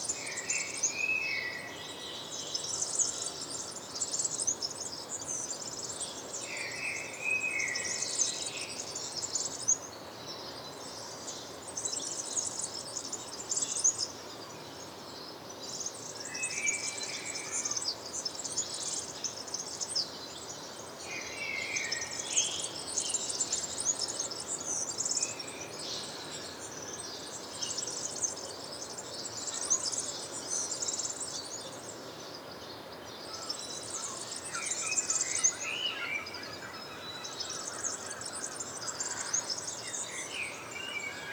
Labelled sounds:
European Serin (Serinus serinus)
- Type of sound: song